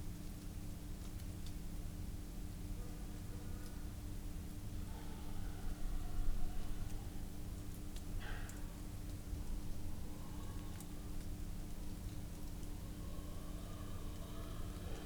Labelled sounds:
Tawny Owl (Strix aluco)
- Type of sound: call